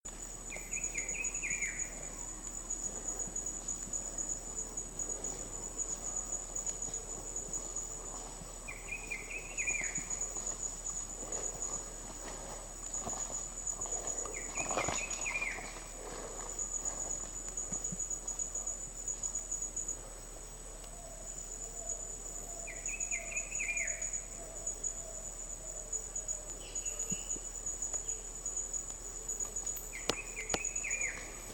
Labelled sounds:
Streak-headed Honeyeater (Pycnopygius stictocephalus)
- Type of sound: call
- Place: km 17 Kiunga-Tabubil road, Western Province, Papua New Guinea
- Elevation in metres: 70
- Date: 2016-06-04 17:00
- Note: The typical call